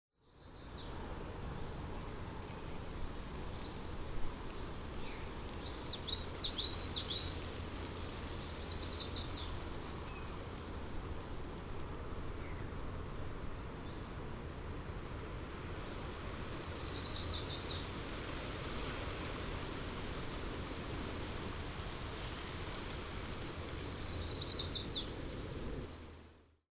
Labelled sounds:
Golden-winged Warbler (Vermivora chrysoptera)
- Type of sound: Song
- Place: Coberly Sods, Randolph Co., West Virginia, United States
- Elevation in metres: 622
- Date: 2010-05-03 10:30